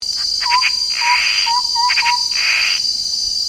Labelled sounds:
Fluffy-backed Tit-Babbler (Macronus ptilosus)
- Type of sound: song
- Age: adult
- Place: Johor, Panti Forest Reserve, Bunker Trail, Malaysia
- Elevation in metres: 30
- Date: 2020-03-13 10:30